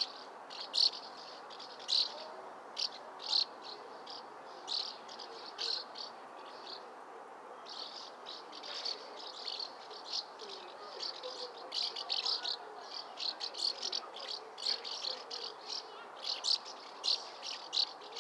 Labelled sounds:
Common House Martin (Delichon urbicum)
- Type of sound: flight call